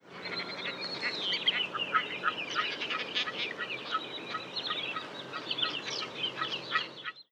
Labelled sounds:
Ruff (Calidris pugnax)
- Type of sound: flight call
- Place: Brånsjön, Vännäs, Västerbotten County, Sweden
- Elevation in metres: 70
- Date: 2021-05-16 20:00